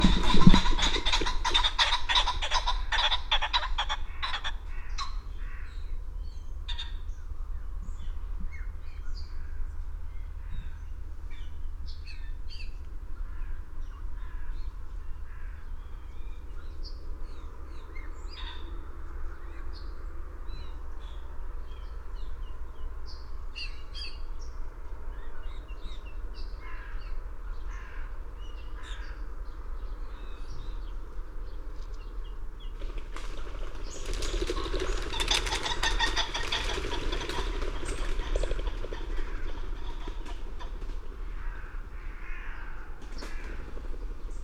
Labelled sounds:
Common Pheasant (Phasianus colchicus)
- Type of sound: call, flight call
- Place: Ryedale District (near West Lutton), North Yorkshire, England, United Kingdom
- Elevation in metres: 100
- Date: 2007-12-31 07:05